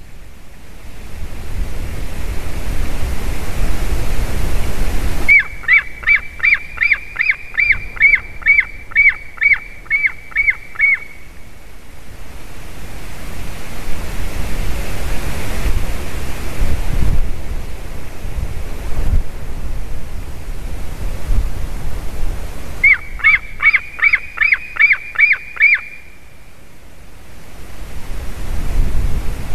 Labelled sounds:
White-tailed Eagle (Haliaeetus albicilla)